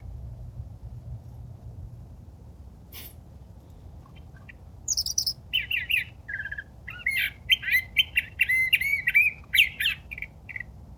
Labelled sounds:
Curve-billed Thrasher (Toxostoma curvirostre)
- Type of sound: song
- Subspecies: palmeri
- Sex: male
- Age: adult
- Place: Finisterra, Pima County, Arizona, United States
- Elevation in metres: 950
- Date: 2023-12-04 08:00
- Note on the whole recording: Trimmed and normalized. Singing from the top of a saguaro skeleton